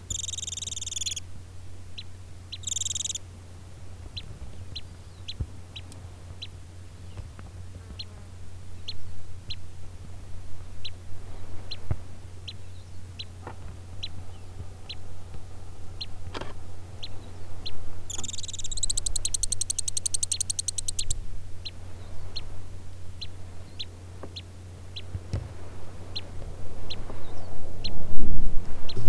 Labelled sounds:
Plain-mantled Tit-Spinetail (Leptasthenura aegithaloides)
- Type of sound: song